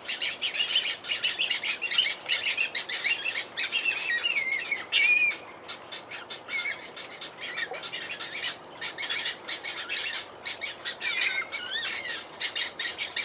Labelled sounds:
Western Cattle Egret (Bubulcus ibis)
- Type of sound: begging call